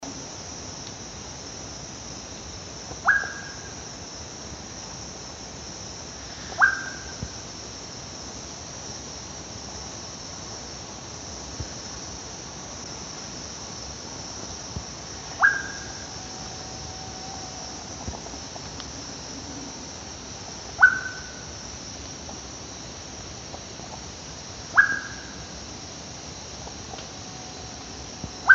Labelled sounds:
Striated Antthrush (Chamaeza nobilis)
- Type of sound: call
- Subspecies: rubida
- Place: PNN Amacaycau, Leticia, Amazonas, Colombia
- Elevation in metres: 110